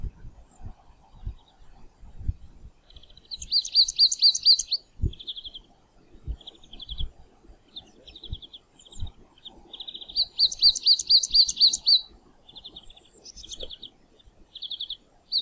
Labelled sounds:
Coal Tit (Periparus ater)
- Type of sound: song
- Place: Otterslätt, Orust, Västra Götaland, Sweden
- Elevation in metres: 40
- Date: 2014-02-01 09:00